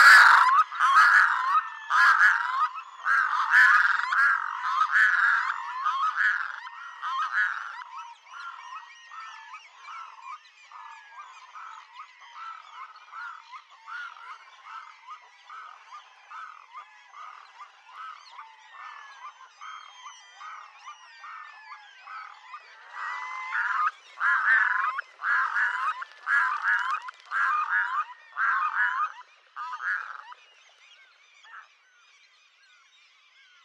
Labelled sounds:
Red-throated Loon (Gavia stellata)